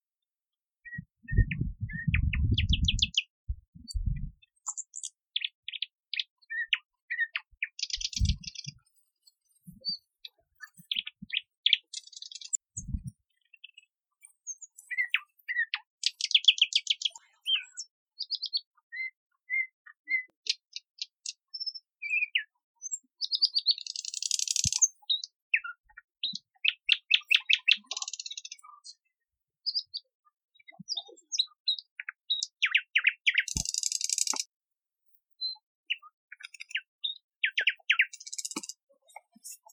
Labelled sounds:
Thrush Nightingale (Luscinia luscinia)
- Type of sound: song
- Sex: male
- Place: Spurn Point, East Riding of Yorkshire, England, United Kingdom
- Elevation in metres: 10
- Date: 2021-05-14 17:00
- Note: Sang from bushes at the Potato Fields